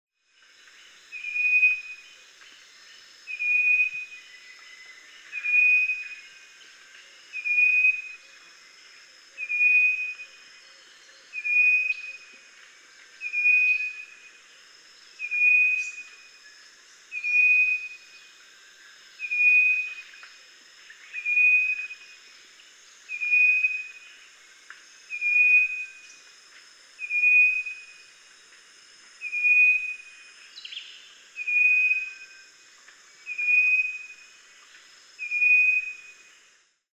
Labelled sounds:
Striped Wren-Babbler (Kenopia striata)
- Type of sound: song
- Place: Danum Valley, Sabah, Borneo, Malaysia
- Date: 2017-02-17 08:30